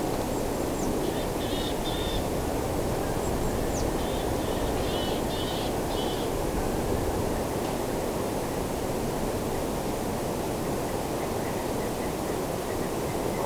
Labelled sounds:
Gyrfalcon (Falco rusticolus)
- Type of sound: song